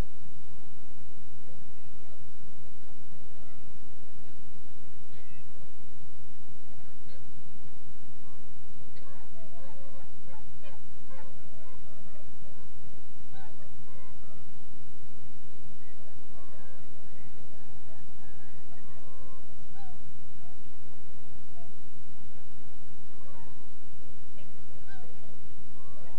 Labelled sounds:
Whooper Swan (Cygnus cygnus)
- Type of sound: nocturnal flight call